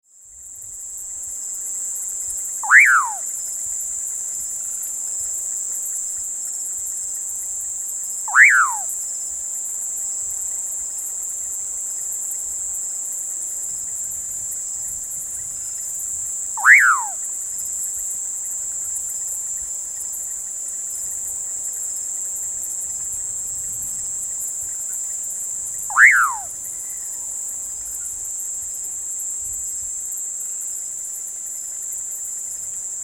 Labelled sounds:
Pauraque (Nyctidromus albicollis)
- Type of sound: song
- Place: awala-Yalimapo, digue, French Guiana
- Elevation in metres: 1
- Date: 2011-10-14